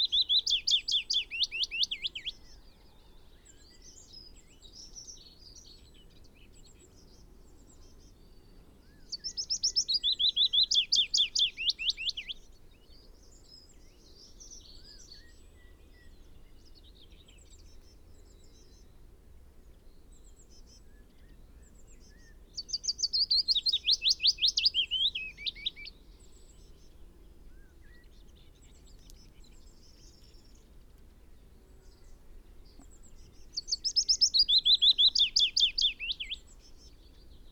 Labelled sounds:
Willow Warbler (Phylloscopus trochilus)